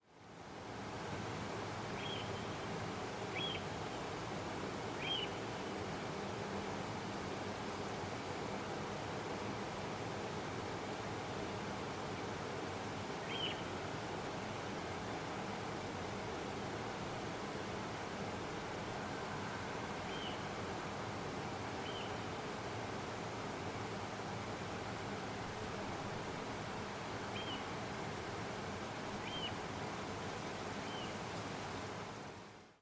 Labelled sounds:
Eurasian Oystercatcher (Haematopus ostralegus)
- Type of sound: nocturnal flight call
- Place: Kisa Kulla (near Kisa), Kinda Municipality, Östergötlands län, Sweden
- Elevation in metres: 130
- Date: 2021-04-04 01:00